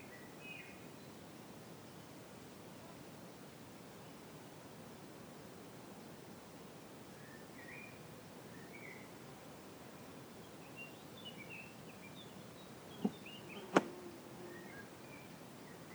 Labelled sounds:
Eurasian Blackcap (Sylvia atricapilla)